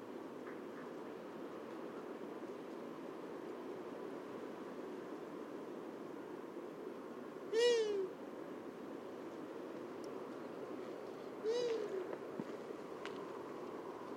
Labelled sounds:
Long-eared Owl (Asio otus)
- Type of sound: call